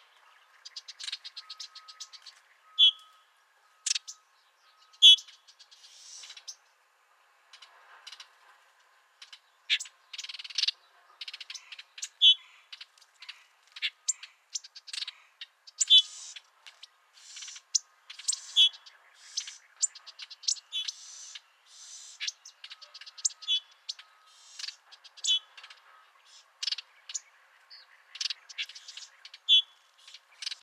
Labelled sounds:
Hooded Oriole (Icterus cucullatus)
- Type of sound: alarm call